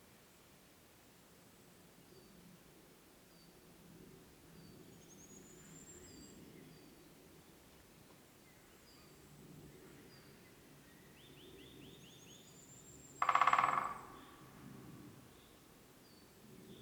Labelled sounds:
Great Spotted Woodpecker (Dendrocopos major)
- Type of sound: drumming